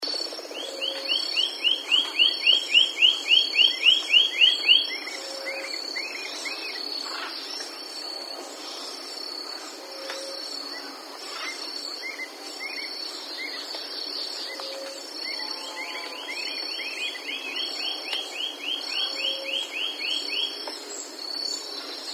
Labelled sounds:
Grey-chested Greenlet (Hylophilus semicinereus)
- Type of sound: song
- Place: Salto Apiacás, Alta Floresta, MT, Brazil
- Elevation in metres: 225
- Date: 2009-05-20 06:13